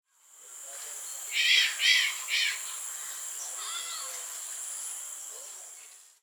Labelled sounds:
Crested Serpent Eagle (Spilornis cheela)
- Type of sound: song
- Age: adult
- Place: Sungai Danga, Malaysia
- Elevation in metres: 10
- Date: 2024-03-23 11:00